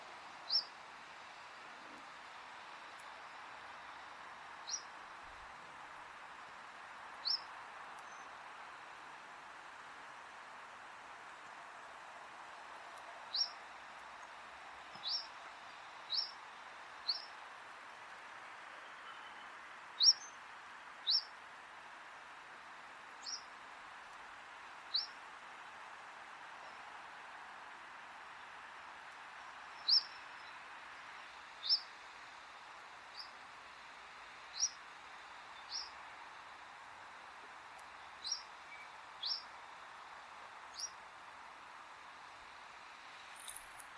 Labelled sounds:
Common Chiffchaff (Phylloscopus collybita)
- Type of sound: call
- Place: Sítio de Cabanas, São Vicente, Braga, Braga, Portugal
- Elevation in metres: 150
- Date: 2024-01-02 11:23
- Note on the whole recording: Rainy